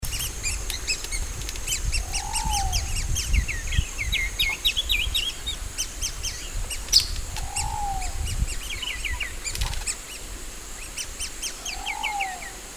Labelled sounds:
White-winged Becard (Pachyramphus polychopterus)
- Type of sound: alarm call, call, song
- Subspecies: tenebrosus
- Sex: female, male
- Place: Finca Las Delicias - Valparaíso, Caquetá, Colombia
- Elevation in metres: 240
- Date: 2021-04-04 16:00
- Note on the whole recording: Macho y hembra vocalizando, aparentemente llamadas de agresión , se les ve disputar el lugar de la percha donde vocalizan ambos individuos